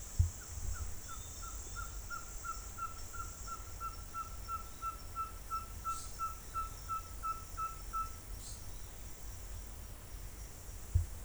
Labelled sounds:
Ferruginous Pygmy Owl (Glaucidium brasilianum)
- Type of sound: song
- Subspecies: brasilianum
- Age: adult
- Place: Rio Bonito, Rio de Janeiro, Brazil
- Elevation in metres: 500
- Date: 2020-02-29 10:00